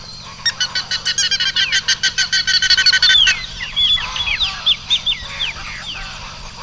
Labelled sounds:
Plumbeous Ibis (Theristicus caerulescens)
- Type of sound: call
- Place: Pousada o Pantaneiro, Transpantaneira Hwy., Mato Grosso, Brazil
- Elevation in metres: 110
- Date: 1993-11-18